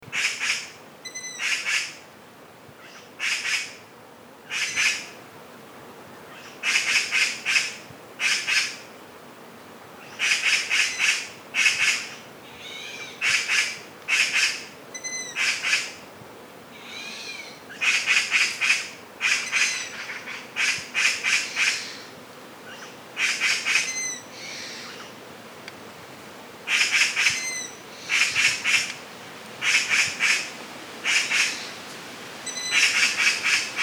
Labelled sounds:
Eurasian Magpie (Pica pica)
- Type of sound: call
- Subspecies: leucoptera
- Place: Fujin Hei Yupao National Wetlands Park, Heilongjiang, China
- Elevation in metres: 60
- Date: 2012-07-04 12:00